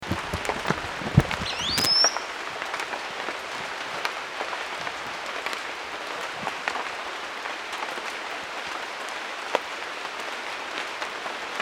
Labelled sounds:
Olive Manakin (Xenopipo uniformis)
- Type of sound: song
- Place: Uiramutã, State of Roraima, Brazil
- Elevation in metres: 1600
- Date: 2019-12-11 07:00